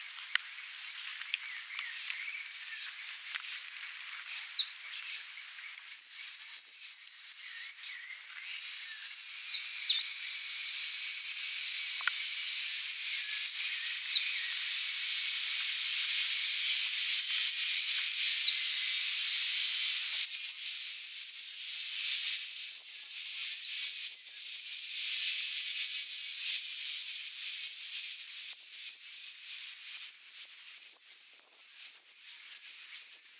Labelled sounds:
Orange-headed Tanager (Thlypopsis sordida)
- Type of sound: song
- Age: adult
- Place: Engenho Moreno, Água Preta, Pernambuco, Brazil
- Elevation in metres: 150
- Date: 2022-03-12 17:00
- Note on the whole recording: Single individual calling from woods, about 15 km. outside of Palmares